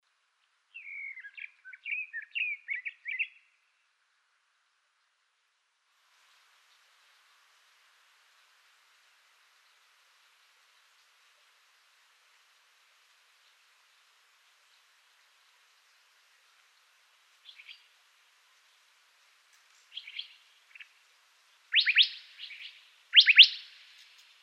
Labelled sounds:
Curve-billed Thrasher (Toxostoma curvirostre)
- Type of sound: call, song
- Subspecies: celsum
- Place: Portal, Arizona, United States
- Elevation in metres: 1400
- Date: 2014-12-04 06:42